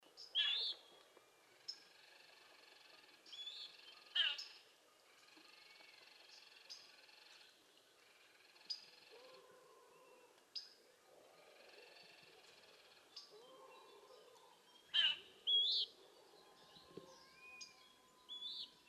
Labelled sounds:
Black-vented Oriole (Icterus wagleri)
- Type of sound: call
- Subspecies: castaneopectus
- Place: Rancho Santa Barbara, Sonora, Mexico
- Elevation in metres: 1200
- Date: 2018-05-10 19:03